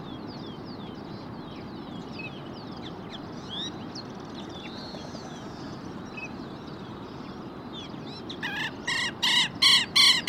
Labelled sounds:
Southern Lapwing (Vanellus chilensis)
- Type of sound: call